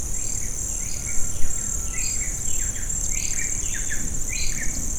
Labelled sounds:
Buff-breasted Wren (Cantorchilus leucotis)
- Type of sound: song
- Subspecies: bogotensis
- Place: Meta, Colombia
- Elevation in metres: 170
- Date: 2018-11-18 06:49